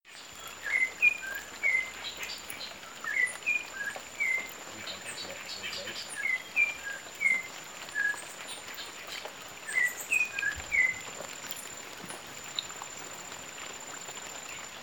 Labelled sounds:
Sooty Ant Tanager (Habia gutturalis)
- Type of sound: call, song
- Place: San Francisco, Antioquia (Reserva Río Claro), Colombia
- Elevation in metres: 320
- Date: 2018-05-06 08:00